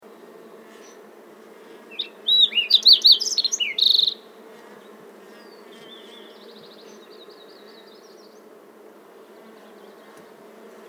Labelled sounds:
Thick-billed Fox Sparrow (Passerella megarhyncha)
- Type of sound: song
- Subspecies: brevicauda
- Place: Elk Creek, Glenn County, California, United States
- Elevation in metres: 1600
- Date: 2020-06-19 09:56